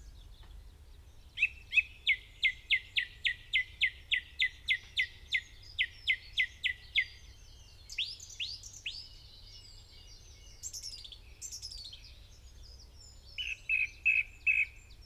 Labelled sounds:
Song Thrush (Turdus philomelos)
- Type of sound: song